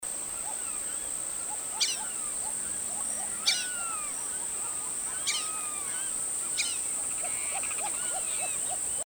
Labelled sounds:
Black-bellied Whistling Duck (Dendrocygna autumnalis)
- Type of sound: song
- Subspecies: discolor
- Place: Bañado Los Osos (Estancia Los Osos), Romang, San Javier, Santa Fe, Argentina
- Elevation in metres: 70
- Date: 2010-03-26 16:30